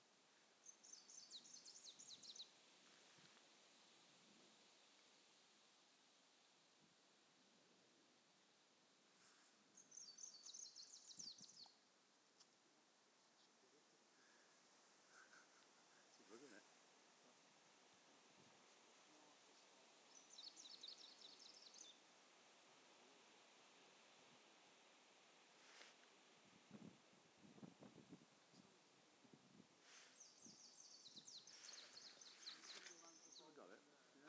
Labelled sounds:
Greenish Warbler (Phylloscopus trochiloides)
- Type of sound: song